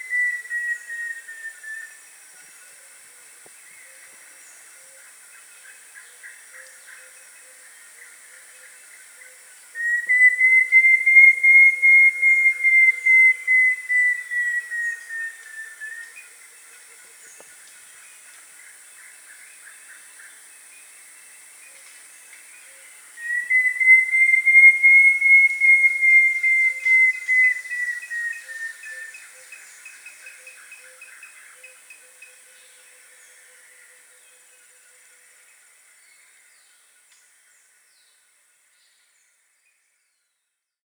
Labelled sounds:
Chocolate-backed Kingfisher (Halcyon badia)
- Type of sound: song